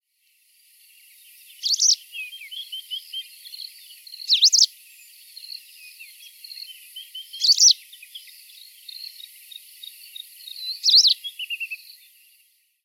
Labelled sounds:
Yellow Canary (Crithagra flaviventris)
- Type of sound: song
- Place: Mangaung (near Soutpan), Motheo, Free State, South Africa
- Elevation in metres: 1300
- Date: 2020-12-14 06:30